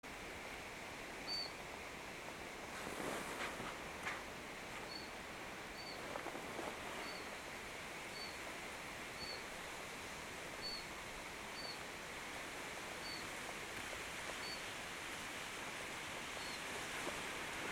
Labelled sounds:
Common Chiffchaff (Phylloscopus collybita)
- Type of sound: call
- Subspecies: tristis
- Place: Damchik, Kamyzyaksky District, Astrakhan Oblast, Russian Federation
- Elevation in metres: -30
- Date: 2021-09-29 08:00